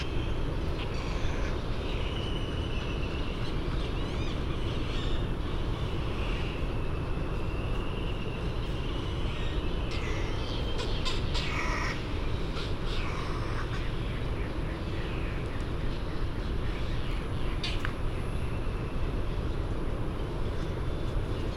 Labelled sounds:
Laysan Albatross (Phoebastria immutabilis)
- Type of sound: call